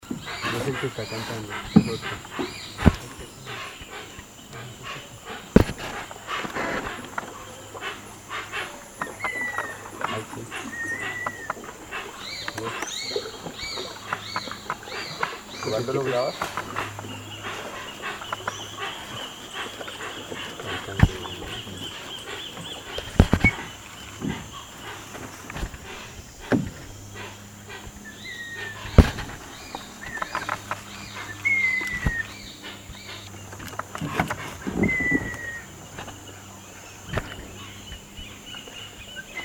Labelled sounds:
Hoatzin (Opisthocomus hoazin)
- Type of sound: song
- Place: San Jose de Guaviare - Departamento del Guaviare, Colombia
- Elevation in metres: 50
- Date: 2012-06-26 06:14